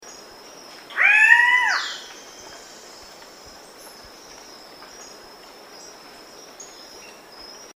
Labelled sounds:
Guianan Cock-of-the-rock (Rupicola rupicola)
- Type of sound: call
- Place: La Escalera, Bolívar, Venezuela
- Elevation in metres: 1400
- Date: 2009-03-20